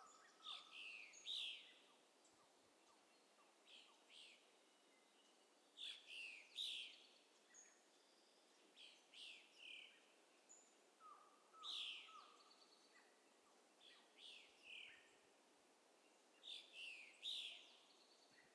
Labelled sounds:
Hooded Grosbeak (Hesperiphona abeillei)